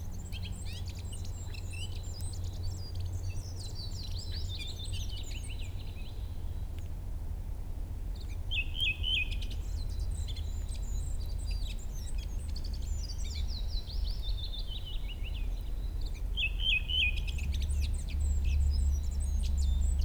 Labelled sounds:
Redwing (Turdus iliacus)
- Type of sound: song